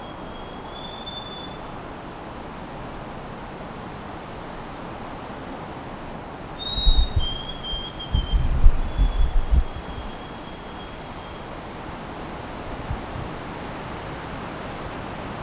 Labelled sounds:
White-throated Sparrow (Zonotrichia albicollis)
- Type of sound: song